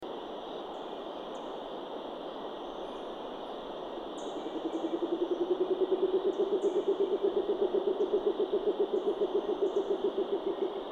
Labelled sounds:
Usambara Eagle-Owl (Bubo vosseleri)
- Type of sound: song
- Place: Irente View Cliff, Korogwe, Tanga Region, Tanzania
- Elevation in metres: 1400
- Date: 1999-09-09 03:55
- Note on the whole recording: Bird in low voice and at distance. Substantially audio-edited to bring to the fore. Recorded from outside my tent, now with some notion of direction of the sound. Timing is approximate. My notebook of that trip (trauma, trauma) was lost back then with luggage